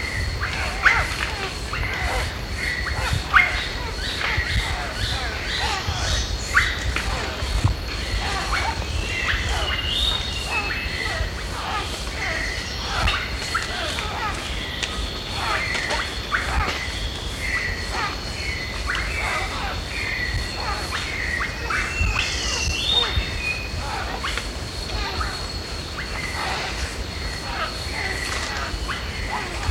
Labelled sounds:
Russet-backed Oropendola (Psarocolius angustifrons)
- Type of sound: call